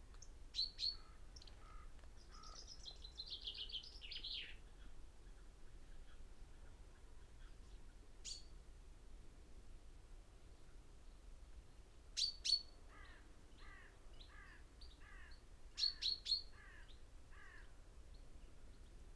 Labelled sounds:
Common Chaffinch (Fringilla coelebs)